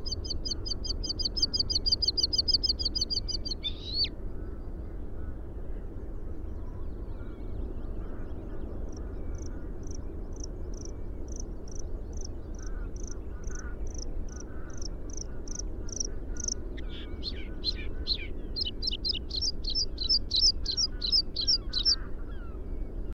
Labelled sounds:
Bluethroat (Luscinia svecica)
- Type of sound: singing male